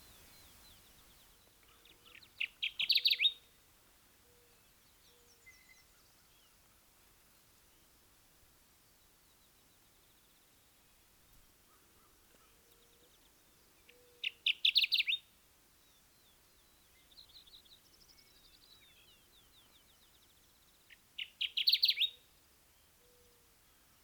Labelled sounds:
Kirtland's Warbler (Setophaga kirtlandii)
- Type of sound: song
- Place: Chase Bridge Road, Crawford, Michigan, United States
- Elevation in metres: 360
- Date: 2012-06-26 08:33
- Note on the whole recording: Scrub jack pine habitat maintained for Kirtland's Warblers. Bird was not seen during this track, but seen numerous times throughout the day in this location. High pass filter at 700 Hz